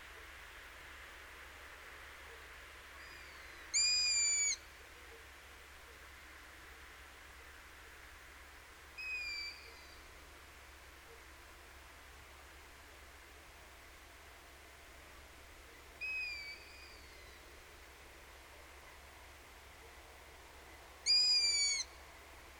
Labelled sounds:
Long-eared Owl (Asio otus)
- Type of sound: call fledglings